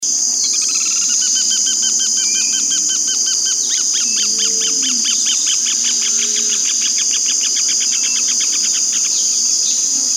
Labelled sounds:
Rufous Hornero (Furnarius rufus)
- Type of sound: song
- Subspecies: albogularis
- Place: Correntina, BA, Brazil
- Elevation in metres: 450
- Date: 2002-02-08 08:53
- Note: Between Correntina and Jaborandi. Beside lake and marsh in farmland